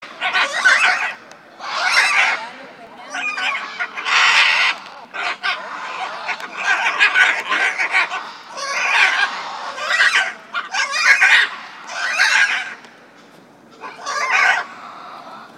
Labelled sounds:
Scarlet Macaw (Ara macao)
- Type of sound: call
- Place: Copan Ruinas, Copan, Honduras
- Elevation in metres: 700
- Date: 2016-12-15 14:30
- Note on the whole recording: 2, sometimes 3 birds having a bit of a fight